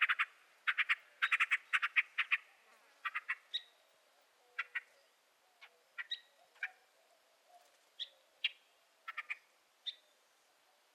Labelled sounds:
Curve-billed Thrasher (Toxostoma curvirostre)